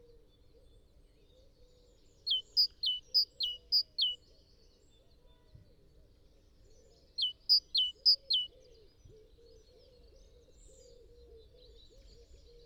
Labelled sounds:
Great Tit (Parus major)